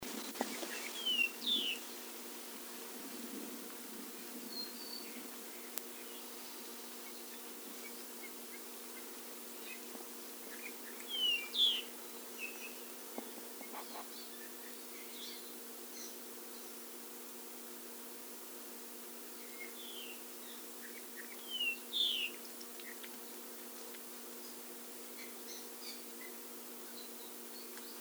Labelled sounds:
Apapane (Himatione sanguinea)
- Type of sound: song
- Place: Alaka'i Swamp trail, Kaua'i, Hawaii, United States
- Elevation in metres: 1230
- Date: 2000-12-27 09:45